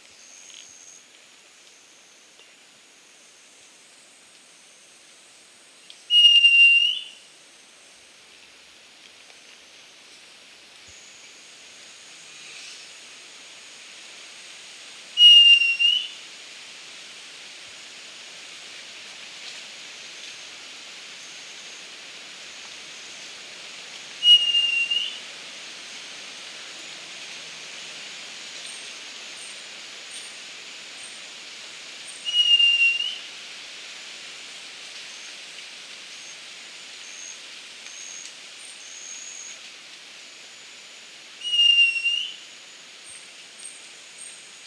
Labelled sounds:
Brown-winged Schiffornis (Schiffornis turdina)
- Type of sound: begging call